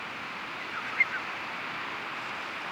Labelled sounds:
Eurasian Curlew (Numenius arquata)
- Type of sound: call, flight call
- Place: Île-de-Sein, Finistère, Bretagne, France
- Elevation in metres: 0
- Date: 2019-10-09 09:00